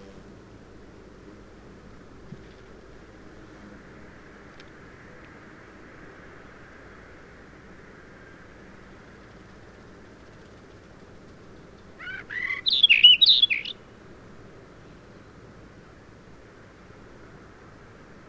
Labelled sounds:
Hume's Wheatear (Oenanthe albonigra)
- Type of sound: song